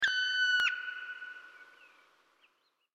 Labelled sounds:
Black Woodpecker (Dryocopus martius)
- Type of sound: call, flight call
- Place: Gmina Otmuchów (near Grądy), nyski, opolskie, Poland
- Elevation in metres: 600
- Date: 2016-05-23 15:00